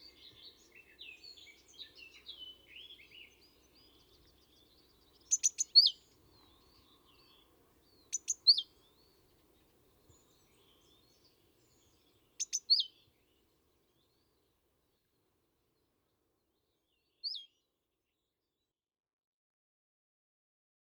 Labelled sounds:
Great Tit (Parus major)